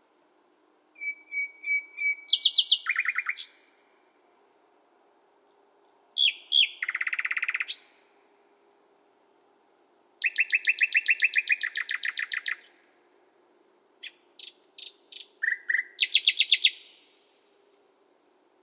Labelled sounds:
Common Nightingale (Luscinia megarhynchos)
- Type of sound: song